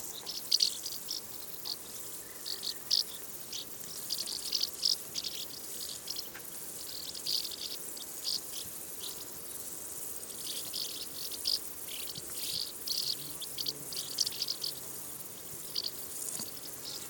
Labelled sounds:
Common House Martin (Delichon urbicum)
- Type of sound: call, flight call
- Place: Ginoles, Aude, Occitanie, France
- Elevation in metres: 400
- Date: 2020-07-22 09:00